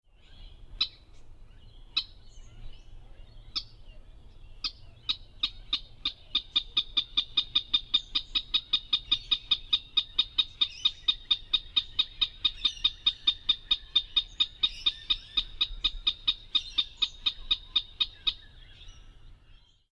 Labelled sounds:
Lewin's Rail (Lewinia pectoralis)
- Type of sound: call
- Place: Oatley, New South Wales, Australia
- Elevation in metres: 20
- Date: 2015-07-26 07:30
- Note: Staccato 'kek' 'kek' advertisement call